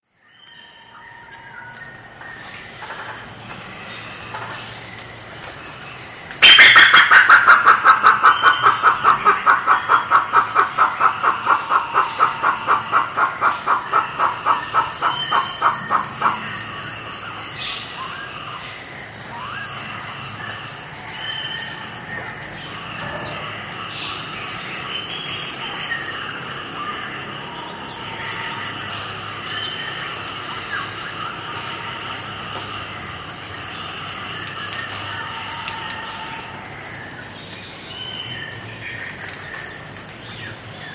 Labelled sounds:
Malayan Peacock-Pheasant (Polyplectron malacense)
- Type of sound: call
- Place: Taman Negara, Pahang, Malaysia
- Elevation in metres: 100
- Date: 2017-09-03 09:00